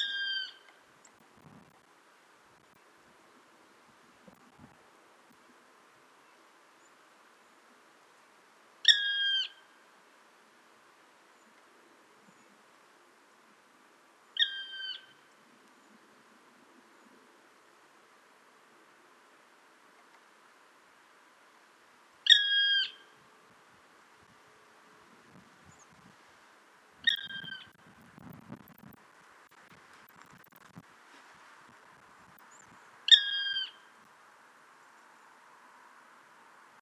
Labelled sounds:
Black Woodpecker (Dryocopus martius)
- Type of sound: song